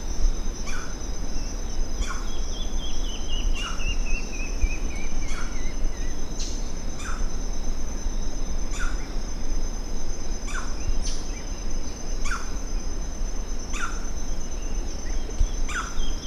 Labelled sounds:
Stresemann's Bristlefront (Merulaxis stresemanni)
- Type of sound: call